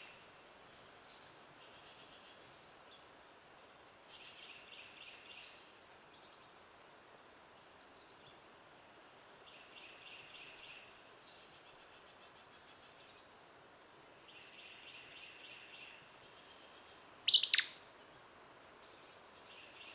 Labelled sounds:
Acadian Flycatcher (Empidonax virescens)